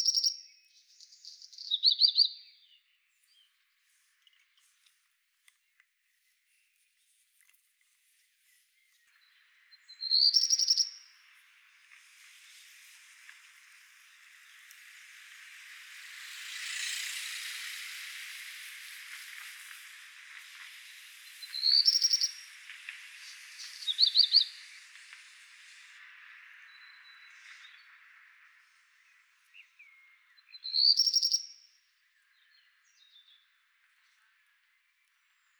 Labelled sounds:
Black Redstart (Phoenicurus ochruros)